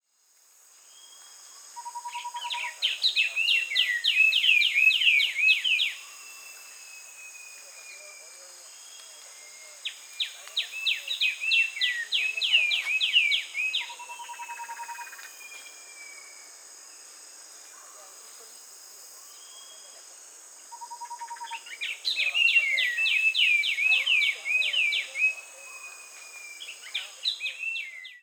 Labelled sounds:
Sooty-capped Babbler (Malacopteron affine)
- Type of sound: duet, song
- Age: adult
- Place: Mersing (near Jementah), Johor, Malaysia
- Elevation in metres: 50
- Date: 2022-07-31 10:30